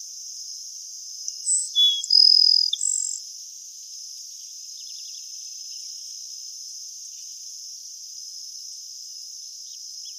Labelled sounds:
Grassland Sparrow (Ammodramus humeralis)
- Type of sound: song
- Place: Reserva Ecológica de Guapi Açu (REGUA), RJ, Brazil
- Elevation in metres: 30
- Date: 2015-11-22 18:15